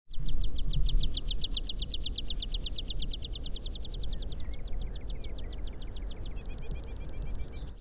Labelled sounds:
Meadow Pipit (Anthus pratensis)
- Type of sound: song
- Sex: male
- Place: Ballygassan, Louth, County Louth, Ireland
- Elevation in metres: 0
- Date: 2022-05-02 12:00
- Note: *Parabolic dish recording *Rough grassland and rocky shore. *Bird engaged in flight display